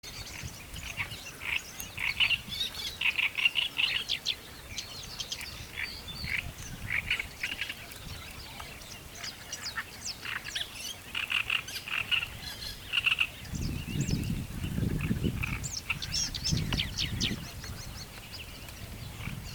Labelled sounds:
Great Reed Warbler (Acrocephalus arundinaceus)
- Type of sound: song
- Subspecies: zarudnyi
- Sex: male
- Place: Dombarovsky District, Orenburgskaya oblast, Russian Federation
- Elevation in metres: 280
- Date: 2014-05-18 05:00